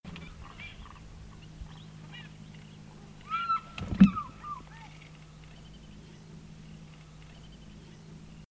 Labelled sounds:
African Fish Eagle (Haliaeetus vocifer)
- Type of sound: call
- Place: Port Alfred, Western District, Eastern Cape, South Africa
- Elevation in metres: 0
- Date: 2016-02-23 08:00
- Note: Bird heard calling while flying over a large water pan in the early morning